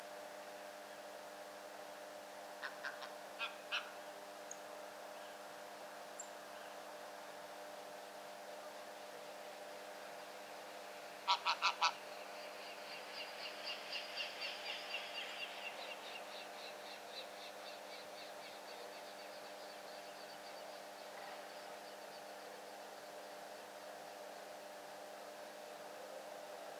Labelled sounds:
Greylag Goose (Anser anser)
- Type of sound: flight call, nocturnal flight call
- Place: Aljarafe (near Sanlúcar la Mayor), Sevilla, Andalucía, Spain
- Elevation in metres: 140
- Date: 2023-11-01 02:30
- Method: in the hand